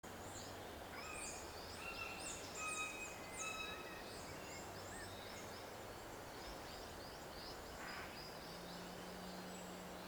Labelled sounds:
Eurasian Jay (Garrulus glandarius)
- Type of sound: song
- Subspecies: hyrcanus
- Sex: male
- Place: Lerik, Ardabil Province, Azerbaijan
- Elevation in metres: 1100
- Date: 2019-04-05 14:00